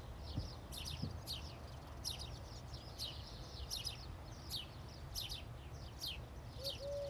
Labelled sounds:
Spanish Sparrow (Passer hispaniolensis)
- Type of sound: call
- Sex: male
- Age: adult
- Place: 10 - 15 (near Yeroskipou), Paphos, Cyprus
- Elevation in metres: 10
- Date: 2023-04-17 06:00
- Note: Calls from bird in hedgerow